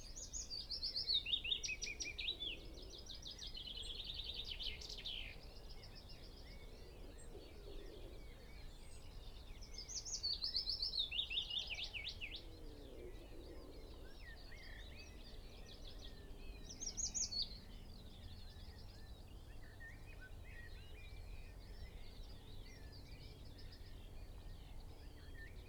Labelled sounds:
Willow Warbler (Phylloscopus trochilus)
- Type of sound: song